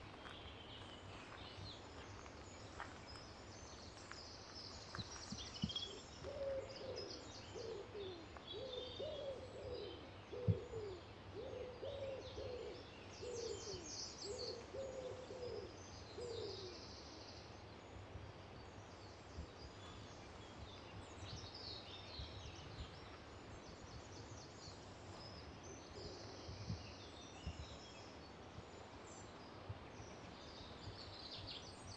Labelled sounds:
Common Wood Pigeon (Columba palumbus)
- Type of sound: song
- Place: Alvega (near Ortiga), Abrantes, Santarém, Portugal
- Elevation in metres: 40
- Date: 2021-04-01 11:30